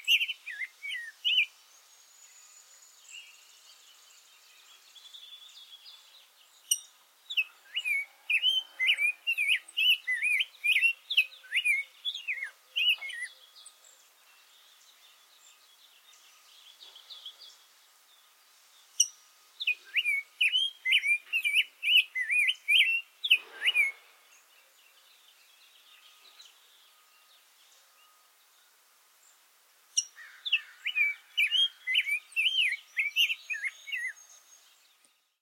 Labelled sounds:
Rose-breasted Grosbeak (Pheucticus ludovicianus)